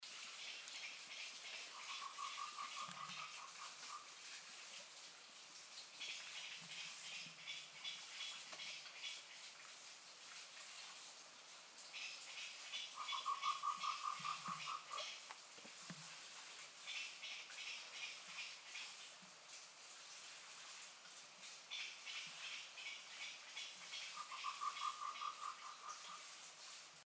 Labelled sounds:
Grey Peacock-Pheasant (Polyplectron bicalcaratum)
- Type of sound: call
- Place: Yingjiang, Hornbill Valley, Yunnan Sheng, China
- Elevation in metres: 700
- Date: 2017-01-02 18:34